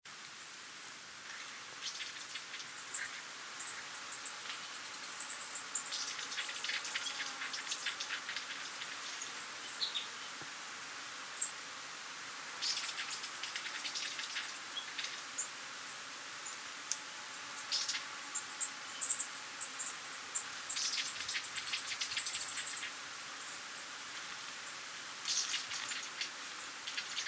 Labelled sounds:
Red-tailed Comet (Sappho sparganurus)
- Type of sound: call
- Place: La Siberia, Santa Cruz, Bolivia
- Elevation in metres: 3100
- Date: 2021-02-22 15:16
- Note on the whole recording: DCB 827-14a